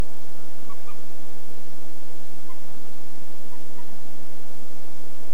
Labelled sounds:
Common Moorhen (Gallinula chloropus)
- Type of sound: nocturnal flight call
- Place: Beaumont-lès-Valence, Drôme, Auvergne-Rhône-Alpes, France
- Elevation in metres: 150
- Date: 2020-04-08 01:59